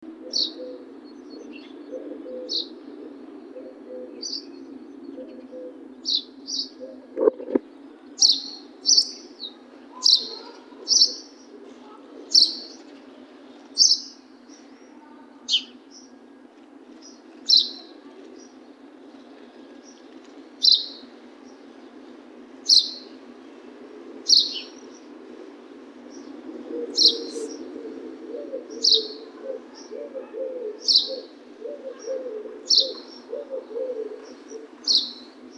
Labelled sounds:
House Sparrow (Passer domesticus)
- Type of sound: call, song
- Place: Augsburg, Vogelmauer 13, Germany
- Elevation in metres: 480
- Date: 2017-05-10 09:30
- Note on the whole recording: "call juvenile-[main to hear: 01:30-06:27]" -- in city habitat..recorded in my house 3rd floor ....habi:'CI1-VOMAU'